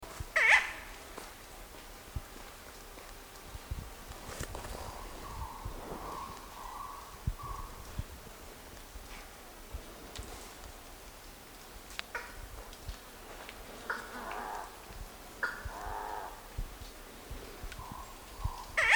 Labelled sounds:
Cuban Green Woodpecker (Xiphidiopicus percussus)
- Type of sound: call
- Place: Refugio de Fauna Bermeja, Matanzas, Cuba
- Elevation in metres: 10
- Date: 2011-02-11 09:12